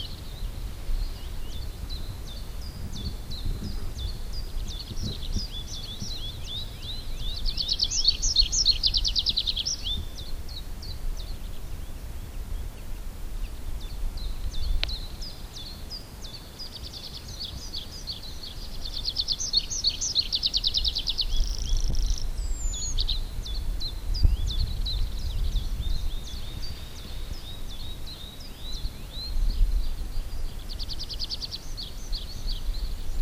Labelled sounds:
Tree Pipit (Anthus trivialis)
- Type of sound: song